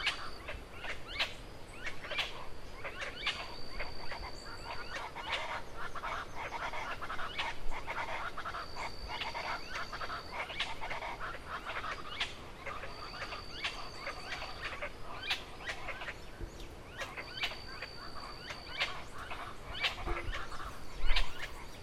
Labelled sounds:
Colombian Chachalaca (Ortalis columbiana)